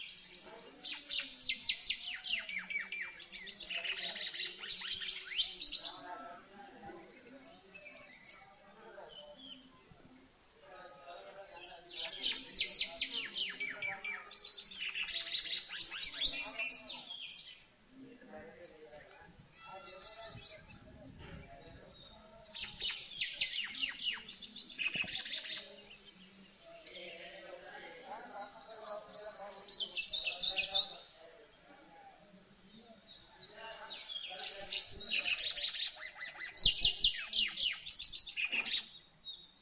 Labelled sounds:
White-browed Wagtail (Motacilla maderaspatensis)
- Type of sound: song
- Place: Kumbharoshi, Satara, Maharashtra, India
- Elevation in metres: 750
- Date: 2011-03-18 16:37